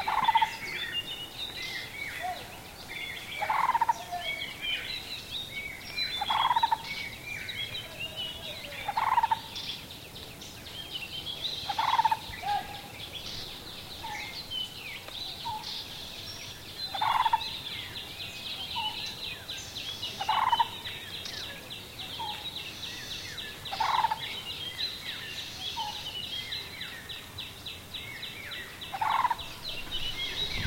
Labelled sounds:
Lineated Barbet (Psilopogon lineatus)
- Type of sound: call